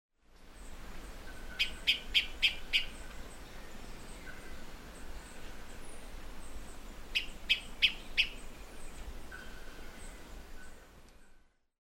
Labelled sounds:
Fuscous Flycatcher (Cnemotriccus fuscatus)
- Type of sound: song
- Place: Brazil Ubatuba, São Paulo, Brazil
- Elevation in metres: 10
- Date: 2012-08-21 14:00